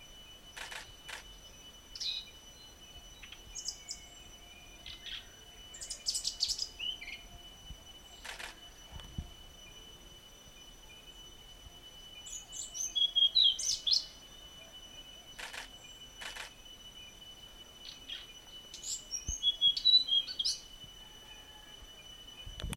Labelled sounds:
Pale-chinned Blue Flycatcher (Cyornis poliogenys)
- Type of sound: song